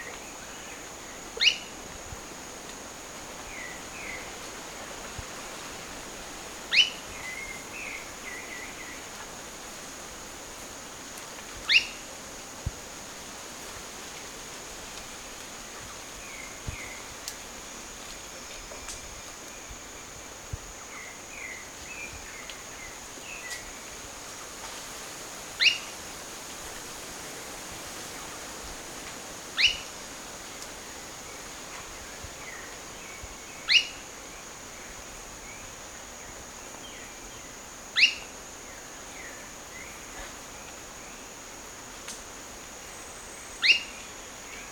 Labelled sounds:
Stripe-necked Tody-Tyrant (Hemitriccus striaticollis)
- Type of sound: call
- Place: Andarai, Bahia., Brazil
- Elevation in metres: 360
- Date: 2017-11-03 12:30